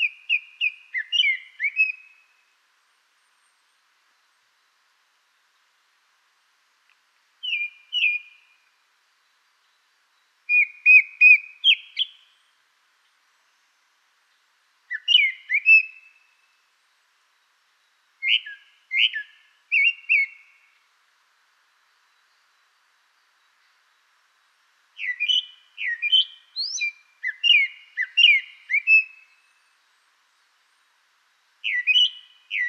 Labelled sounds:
Japanese Thrush (Turdus cardis)
- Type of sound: song